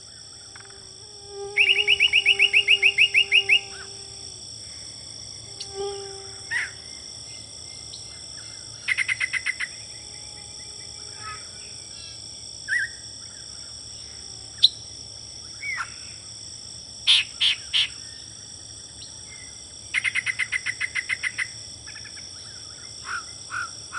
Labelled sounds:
Yellow-breasted Chat (Icteria virens)
- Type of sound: song
- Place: 4 (near Ringgold), Bienville Parish, Louisiana, United States
- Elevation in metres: 80
- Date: 2016-06-25 05:20
- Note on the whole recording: Fol XC324129. Another bird ~200 ft to west of the first and on opposite (s) side of rd. As with first bird, several plus others calling in background. First faint rays of light. Other species now joining in. UPDATED- location incorrect- now changed